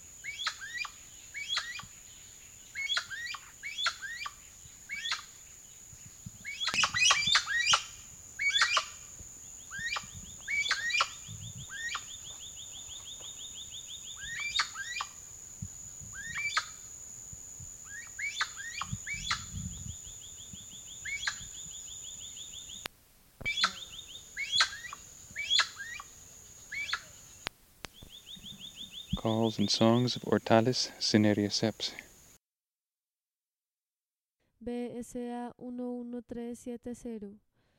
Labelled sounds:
Grey-headed Chachalaca (Ortalis cinereiceps)